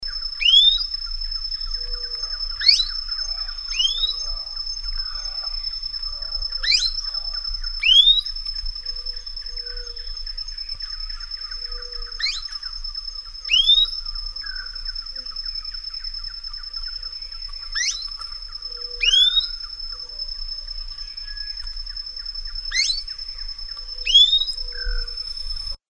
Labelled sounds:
Ochre-cheeked Spinetail (Synallaxis scutata)
- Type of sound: song
- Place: Mata Sapucaia, Wanderlândia, Tocantins, Brazil
- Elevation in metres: 260
- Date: 2012-11-11 06:30